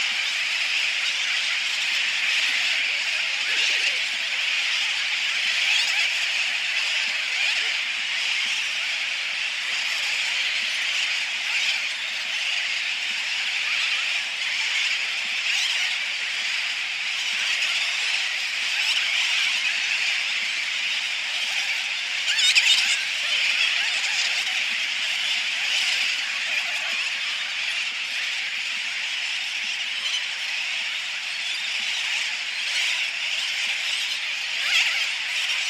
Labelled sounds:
Sooty Tern (Onychoprion fuscatus)
- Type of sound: call